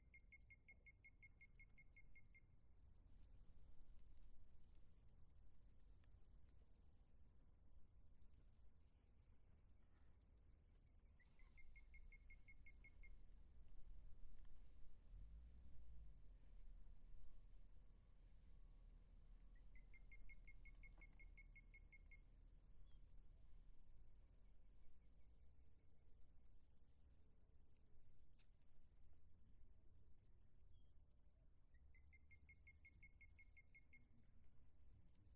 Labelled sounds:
Olive-crowned Crescentchest (Melanopareia maximiliani)
- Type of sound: song